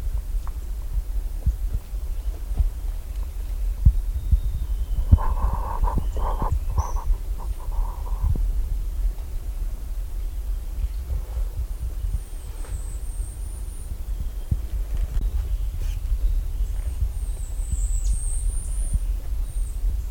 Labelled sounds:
Tanager Finch (Oreothraupis arremonops)
- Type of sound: song